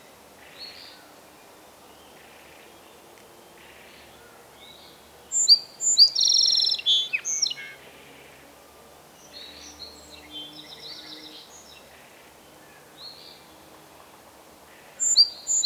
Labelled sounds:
Song Sparrow (Melospiza melodia)
- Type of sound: song